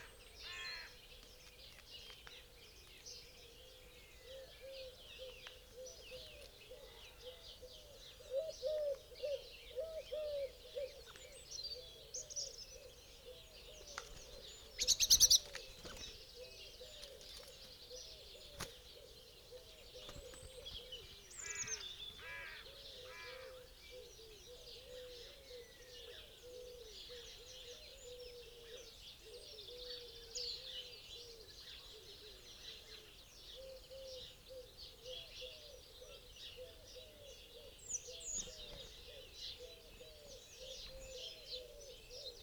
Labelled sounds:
Eurasian Collared Dove (Streptopelia decaocto)
- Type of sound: call